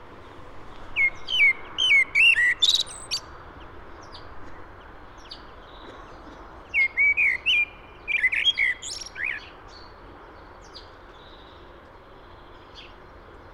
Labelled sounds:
Common Blackbird (Turdus merula)
- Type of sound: song